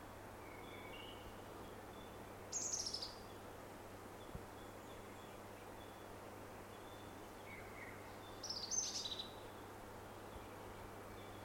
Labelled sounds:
Azure Tit (Cyanistes cyanus)
- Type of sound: call